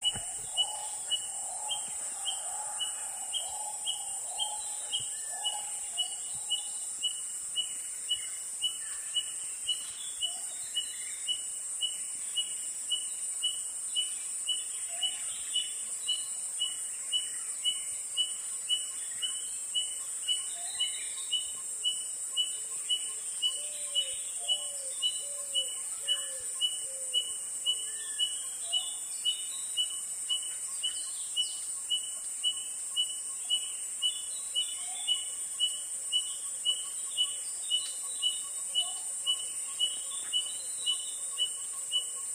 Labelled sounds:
West African Wattle-eye (Platysteira hormophora)
- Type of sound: song
- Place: Mont Béro, Guinea
- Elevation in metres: 1000
- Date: 2022-03-10 09:00